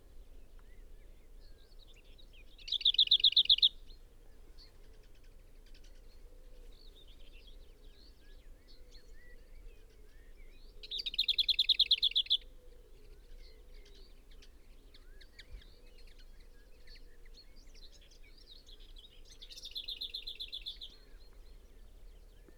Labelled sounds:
Lesser Whitethroat (Curruca curruca)
- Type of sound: song
- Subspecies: curruca
- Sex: male
- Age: adult
- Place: Ryedale District (near Helperthorpe), North Yorkshire, England, United Kingdom
- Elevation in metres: 80
- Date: 2022-05-04 07:01